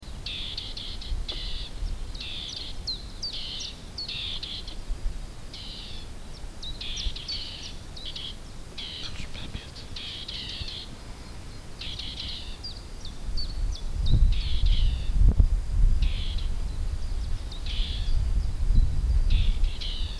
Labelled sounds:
Dartford Warbler (Curruca undata)
- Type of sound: alarm call
- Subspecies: dartfordiensis
- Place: Parentis-en-Born, Landes forest, Aquitaine, France
- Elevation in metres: 40
- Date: 2014-05-03 11:00
- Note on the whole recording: Alarm call from two birds, one perching sometimes at top of small pine tree and then, diving down into the gorses. The second was not visible. They are within their usual territory along the track, in a plantation of small Pinus maritimus